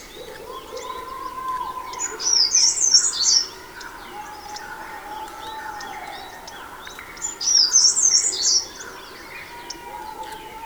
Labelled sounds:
Grey-hooded Warbler (Phylloscopus xanthoschistos)
- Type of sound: song